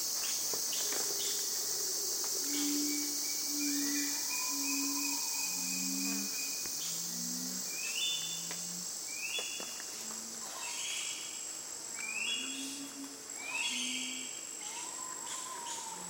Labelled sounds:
Variable Goshawk (Accipiter hiogaster)
- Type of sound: alarm call, call
- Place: South Wasile, East Halmahera, North Maluku, Indonesia
- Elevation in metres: 50
- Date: 2014-07-20 12:00
- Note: Bird calling near the nest. Two birds heard, probably male and female